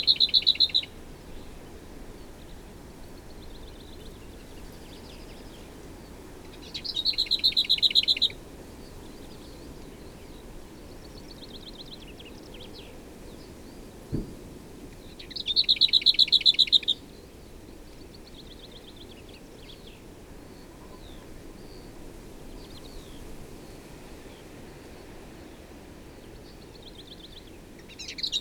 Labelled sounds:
Lesser Whitethroat (Curruca curruca)
- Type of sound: song